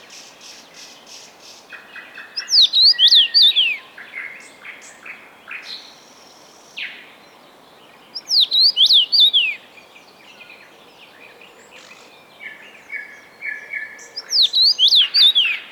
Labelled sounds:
Common Rosefinch (Carpodacus erythrinus)
- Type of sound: song